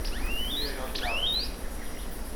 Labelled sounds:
Black-capped Foliage-gleaner (Philydor atricapillus)
- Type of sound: song
- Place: Parque Nacional Iguazu: Sendero Macuco, Argentina
- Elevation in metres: 190
- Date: 2022-12-06 11:15
- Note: Se escuchan voces humanas de fondo. Human voices are heard in the background